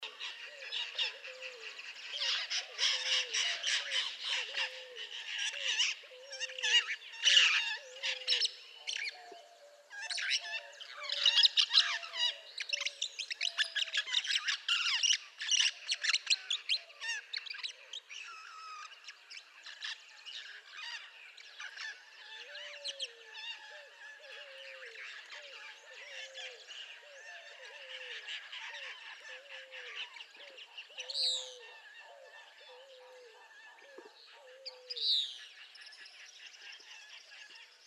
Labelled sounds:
White-fronted Amazon (Amazona albifrons)
- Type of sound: call
- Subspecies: saltuensis
- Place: Arroyo Mentidero y Rio Cuchujaqui, Sonora, Mexico
- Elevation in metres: 200
- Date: 2018-07-24 06:00
- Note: about ten birds in flight, perhaps leaving a roost, others in the background (at a roost?)